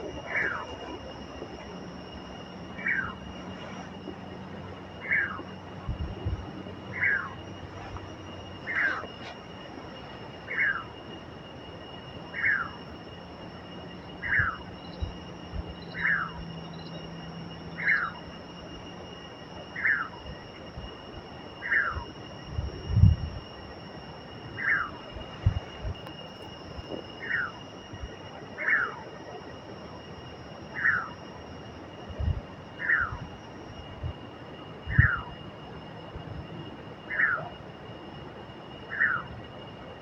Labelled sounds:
Pauraque (Nyctidromus albicollis)
- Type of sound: song
- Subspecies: gilvus
- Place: Vereda La Selva, Popayán, Cauca, Colombia
- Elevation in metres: 1860
- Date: 2020-02-25 19:00
- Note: El audio fue editado y se acortaron los intervalos entre vocalizaciones